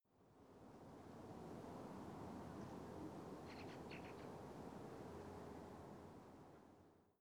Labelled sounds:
Ring Ouzel (Turdus torquatus)
- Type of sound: flight call
- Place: Arnhem, Arnhem, Gelderland, Netherlands
- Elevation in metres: 10
- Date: 2018-04-12 02:09